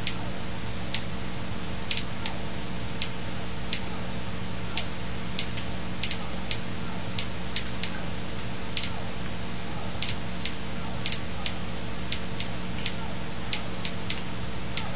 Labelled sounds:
Fork-tailed Woodnymph (Thalurania furcata)
- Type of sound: call